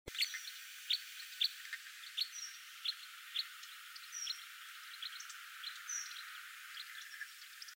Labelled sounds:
Red Crossbill (Loxia curvirostra)
- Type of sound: call
- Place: Gedser, Vesterhave, Falster, Denmark
- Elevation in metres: 8
- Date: 2017-08-10 07:00
- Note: Low frequency cut away due to noise (traffic) using Audition. In addition, a volume increase applied